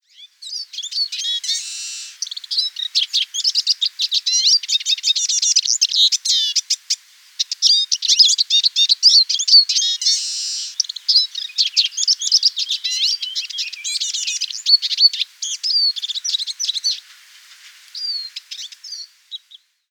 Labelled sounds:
Eurasian Siskin (Spinus spinus)
- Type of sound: song
- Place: Staupshaugen, Levanger, Nord-Trøndelag, Norway
- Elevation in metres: 20
- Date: 2015-05-28 06:00